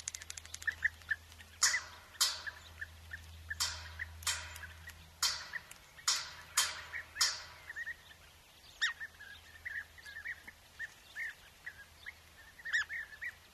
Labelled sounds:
European Bee-eater (Merops apiaster)